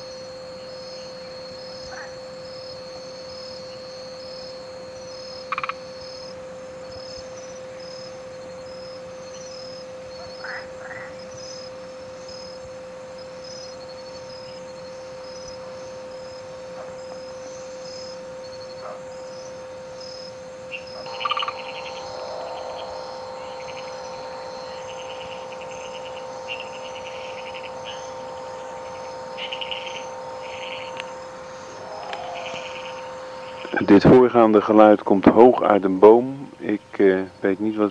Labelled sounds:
Dendropsophus bifurcus